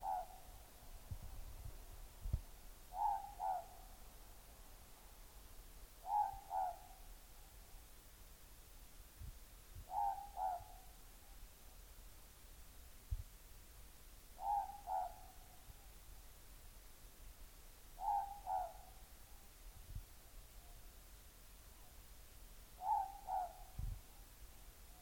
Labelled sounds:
Morepork (Ninox novaeseelandiae)
- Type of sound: call
- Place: Pelorus Bridge, Marlborough District, Marlborough, New Zealand
- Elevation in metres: 40
- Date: 2020-02-15 22:00